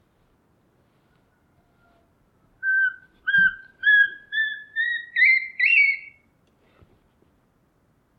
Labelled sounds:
Eurasian Pygmy Owl (Glaucidium passerinum)
- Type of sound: call
- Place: Prestine (near Campolaro), Province of Brescia, Lombardy, Italy
- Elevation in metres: 1400
- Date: 2021-10-20 07:00